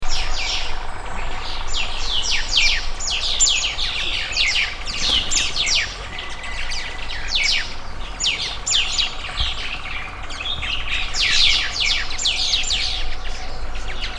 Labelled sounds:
White-browed Laughingthrush (Pterorhinus sannio)
- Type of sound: call
- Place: Yang County, Shaanxi, China
- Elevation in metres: 1000
- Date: 2012-05-25 10:20
- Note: Altitude is a guess. Several birds calling